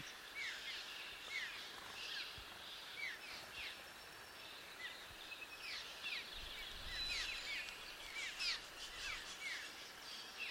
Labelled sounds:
American Cliff Swallow (Petrochelidon pyrrhonota)